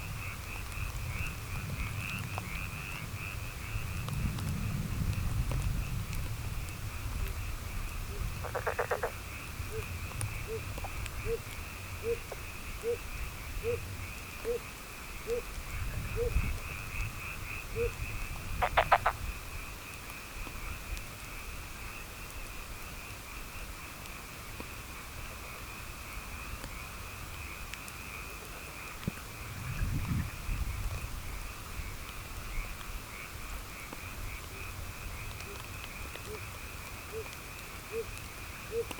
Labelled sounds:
Von Schrenck's Bittern (Ixobrychus eurhythmus)